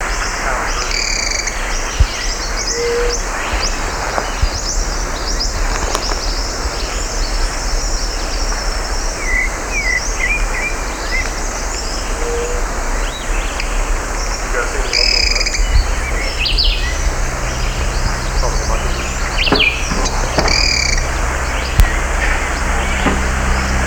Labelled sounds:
Pale-eyed Pygmy Tyrant (Atalotriccus pilaris)
- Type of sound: Song
- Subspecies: venezuelensis
- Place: Bolivar, Guasipati, Venezuela
- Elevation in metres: 200
- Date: 1994-07-09